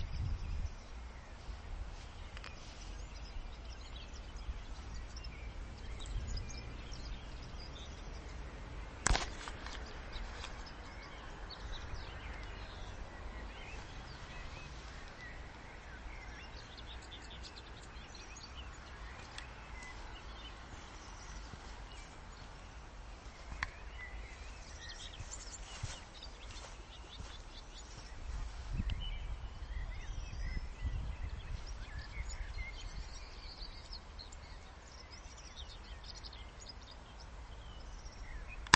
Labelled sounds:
Common Whitethroat (Curruca communis)